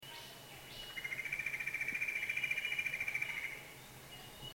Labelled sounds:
Lewin's Honeyeater (Meliphaga lewinii)
- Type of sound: song
- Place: Kenilworth, Sunshine Coast Regional, Queensland, Australia
- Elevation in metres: 140
- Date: 2021-04-15 11:30
- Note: A bird calling in a forest near the campground